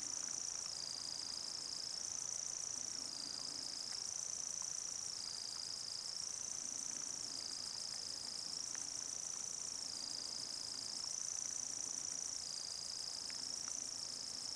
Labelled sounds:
Common Grasshopper Warbler (Locustella naevia)
- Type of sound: song